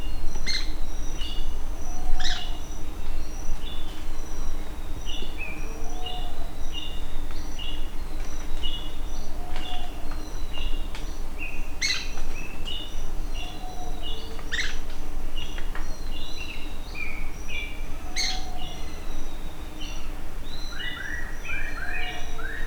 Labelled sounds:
Stub-tailed Spadebill (Platyrinchus cancrominus)
- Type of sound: call
- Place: Pooks Hill Lodge (near Springfield), Cayo District, Belize
- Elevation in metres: 90
- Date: 2023-04-21 07:35